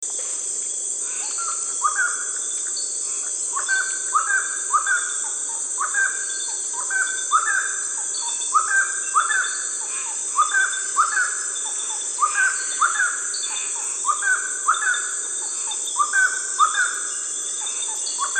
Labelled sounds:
Russet-naped Wood Rail (Aramides albiventris)
- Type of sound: song
- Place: Colorado, Sarapiqui, Limon, Costa Rica
- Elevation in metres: 20
- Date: 1997-11-24 11:00